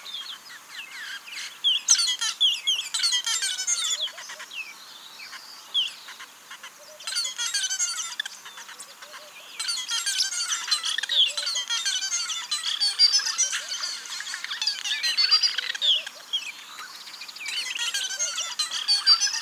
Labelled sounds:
Lesser Masked Weaver (Ploceus intermedius)